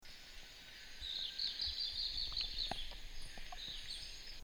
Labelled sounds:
Grey-rumped Swift (Chaetura cinereiventris)
- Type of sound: flight call
- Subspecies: cinereiventris
- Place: Taquara - Belmonte, Bahia, Brazil
- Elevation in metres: 220
- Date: 2012-05-10 06:30
- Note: FNJV 29784 - Casa da Floresta